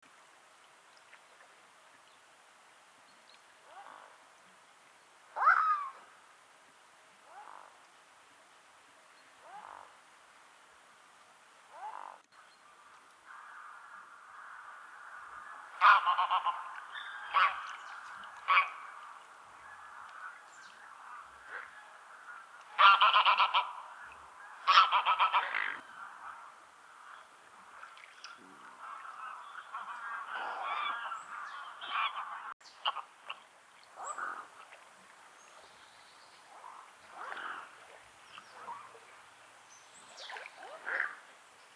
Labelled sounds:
Mute Swan (Cygnus olor)
- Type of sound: call
- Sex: female, male
- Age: adult, juvenile
- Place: Lech hi. Pitzling, Landsberg am Lech, Oberbayern, Bayern, Germany
- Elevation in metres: 650
- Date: 2020-02-07 16:56
- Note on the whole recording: a pair of adult Swans and three young Swans, second calandar year, communicating with each other while swimming near the bank